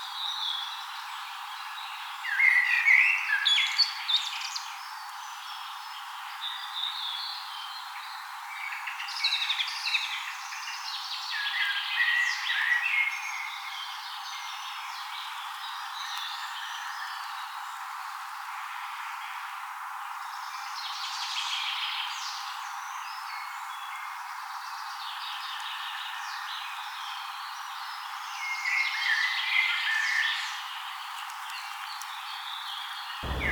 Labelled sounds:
Common Blackbird (Turdus merula)
- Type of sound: song